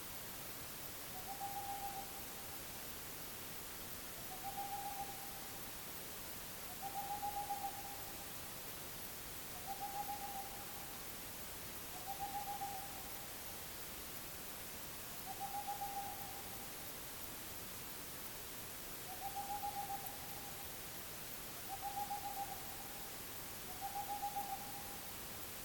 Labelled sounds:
Boreal Owl (Aegolius funereus)